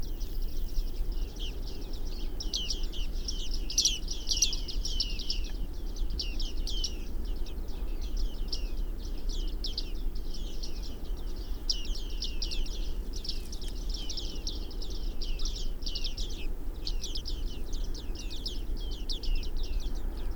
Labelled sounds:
Bearded Reedling (Panurus biarmicus)
- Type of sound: call
- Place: Suffolk Coastal District, Suffolk, England, United Kingdom
- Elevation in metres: 0
- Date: 2012-09-09 08:15